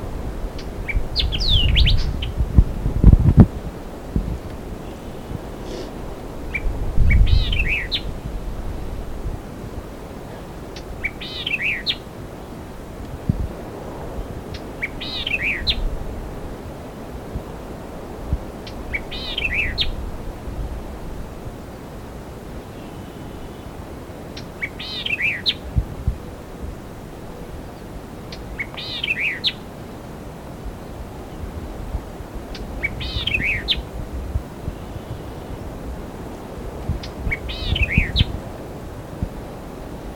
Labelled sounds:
White-eyed Vireo (Vireo griseus)
- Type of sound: song